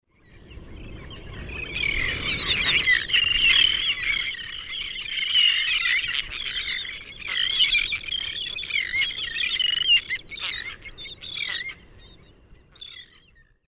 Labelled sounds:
Royal Tern (Thalasseus maximus)
- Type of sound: call, contact calls
- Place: Guayas: "Ecuasal", near Salinas, Santa Elena Peninsula, Ecuador
- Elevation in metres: 10